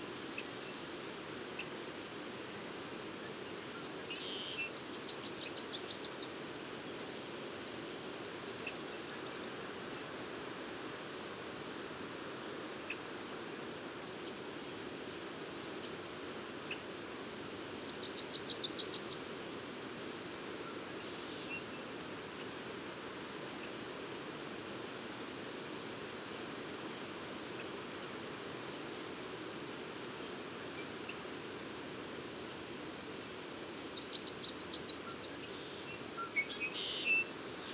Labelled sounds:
Common Yellowthroat (Geothlypis trichas)
- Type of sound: song
- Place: Iona Beach Regional Park, British Columbia, Canada
- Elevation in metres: 10
- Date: 2019-05-24 08:00